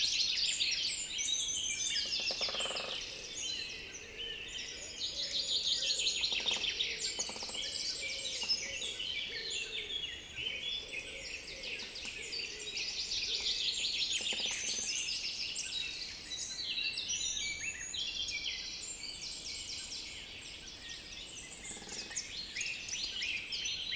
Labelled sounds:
Great Spotted Woodpecker (Dendrocopos major)